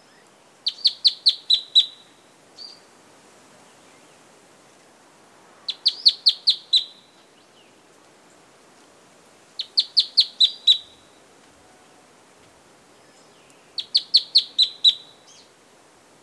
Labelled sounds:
Chaco Earthcreeper (Tarphonomus certhioides)
- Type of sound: call